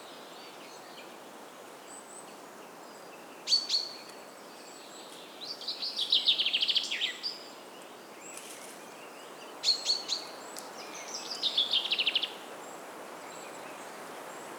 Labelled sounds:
Common Chaffinch (Fringilla coelebs)
- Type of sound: song